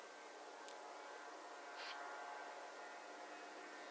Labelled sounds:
Common Snipe (Gallinago gallinago)
- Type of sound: nocturnal flight call
- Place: Kerlouan, France
- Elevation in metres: 10
- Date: 2023-11-23 00:00
- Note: presumed Common Snipe ?